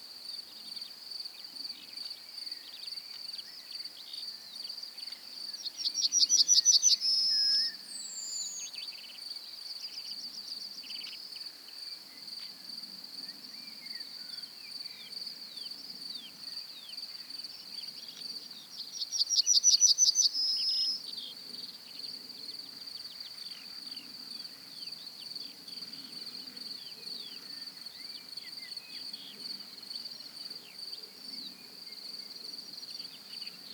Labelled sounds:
Yellowhammer (Emberiza citrinella)
- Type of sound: song